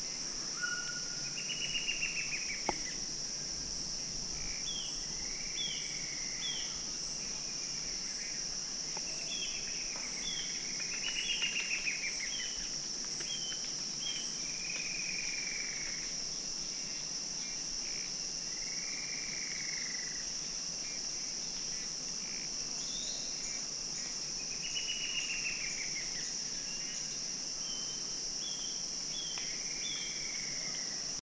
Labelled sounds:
Todd's Antwren (Herpsilochmus stictocephalus)
- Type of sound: song